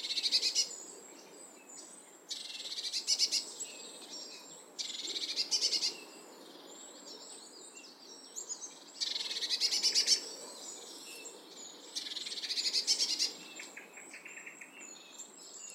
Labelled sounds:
Eurasian Blue Tit (Cyanistes caeruleus)
- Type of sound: alarm call